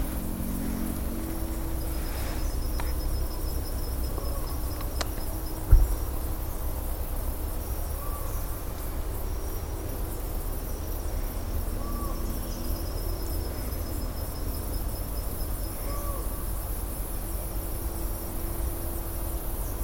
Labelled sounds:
Collared Forest Falcon (Micrastur semitorquatus)
- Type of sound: call
- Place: Águas da Prata, São Paulo, Brazil
- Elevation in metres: 1100
- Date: 2014-02-19 18:00